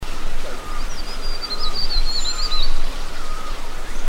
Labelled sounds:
Verditer Flycatcher (Eumyias thalassinus)
- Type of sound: song
- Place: Eaglenest Wildlife Sanctuary, Arunachal Pradesh, India
- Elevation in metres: 2100
- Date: 2011-04-23 06:00